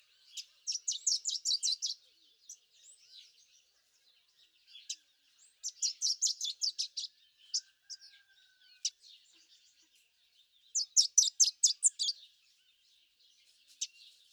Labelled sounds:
Wilson's Warbler (Cardellina pusilla)
- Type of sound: call, subsong
- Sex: male
- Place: Oaxaca, San Augustin Etla, terreno de Golf, Mexico
- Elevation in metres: 1700
- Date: 2022-04-08 07:30